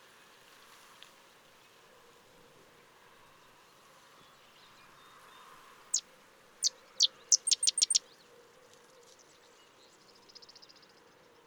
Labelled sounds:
Sedge Wren (Cistothorus stellaris)